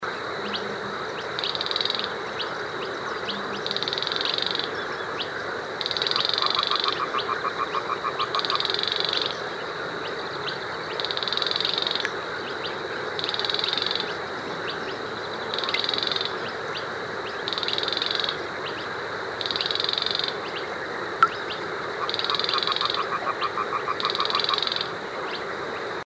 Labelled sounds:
Baillon's Crake (Zapornia pusilla)
- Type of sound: song
- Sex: male
- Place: Skoszewo, Powiat kamieński, Zachodniopomorskie, Poland
- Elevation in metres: 20
- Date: 2022-06-08 00:30
- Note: indicative location